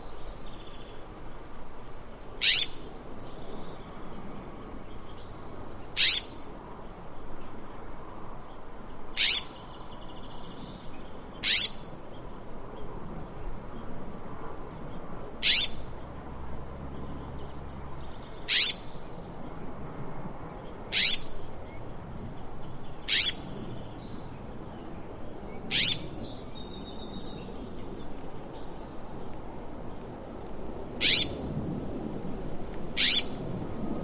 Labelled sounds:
California Scrub Jay (Aphelocoma californica)
- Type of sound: call